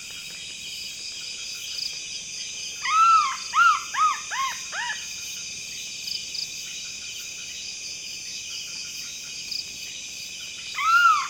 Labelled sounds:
Moluccan Owlet-nightjar (Aegotheles crinifrons)